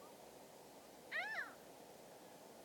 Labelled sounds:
Mediterranean Gull (Ichthyaetus melanocephalus)
- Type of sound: nocturnal flight call
- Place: Coulaines, Sarthe, Pays de la Loire, France
- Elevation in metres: 50
- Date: 2020-05-22 00:30